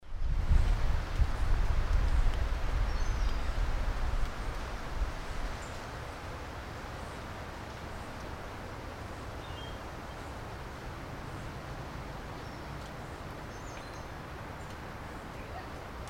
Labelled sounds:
Ruddy-capped Nightingale-Thrush (Catharus frantzii)
- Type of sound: song
- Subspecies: juancitonis
- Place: Cabot House, Reserva Biológica Monte Uyuca, Honduras
- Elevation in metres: 1600
- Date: 2014-07-13 09:00
- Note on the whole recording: Song series begins softly, but gets louder at 0:16